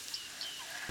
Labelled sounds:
Bearded Reedling (Panurus biarmicus)
- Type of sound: call
- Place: Observatoire de la Réserve Naturelle de l'Estuaire de la Seine (near Gonfreville-l'Orcher), Seine-Maritime, Normandie, France
- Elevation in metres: 10
- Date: 2022-04-26 20:20